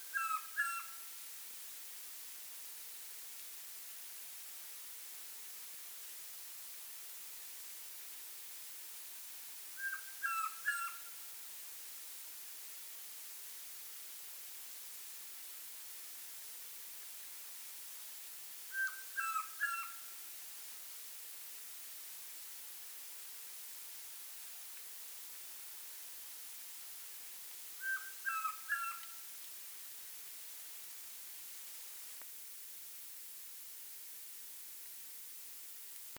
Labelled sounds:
Rusty-tinged Antpitta (Grallaria przewalskii)
- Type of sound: song